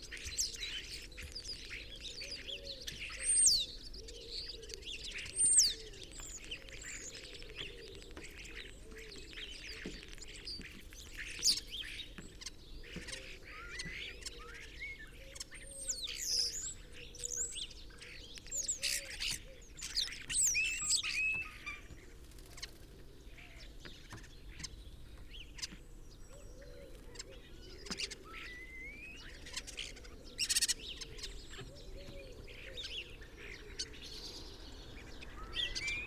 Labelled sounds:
Common Starling (Sturnus vulgaris)
- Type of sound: call